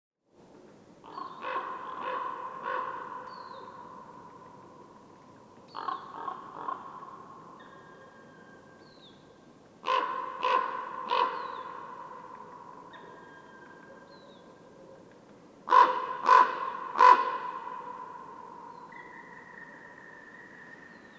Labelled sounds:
Northern Raven (Corvus corax)
- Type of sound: call, flight call
- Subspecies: corax
- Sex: female, male
- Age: adult
- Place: Gmina Stary Brus (near Kołacze), włodawski, lubelskie, Poland
- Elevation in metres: 160
- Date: 2021-01-01 12:00